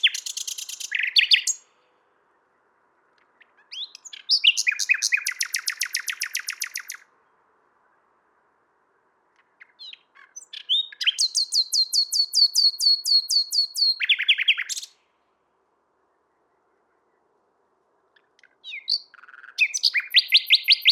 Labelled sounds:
Common Nightingale (Luscinia megarhynchos)
- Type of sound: song